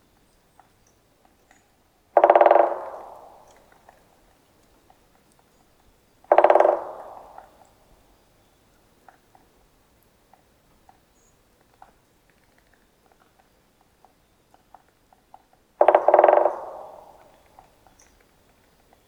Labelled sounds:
Great Spotted Woodpecker (Dendrocopos major)
- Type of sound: drumming
- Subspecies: major
- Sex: female
- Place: Gmina Izabelin (near Izabelin C), warszawski zachodni, mazowieckie, Poland
- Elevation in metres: 90
- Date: 2017-02-02 14:00
- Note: Female drumming in the wall of the big house next to rain gutter (louder). The male in this thimes eating scot's pine cone (voice in the background)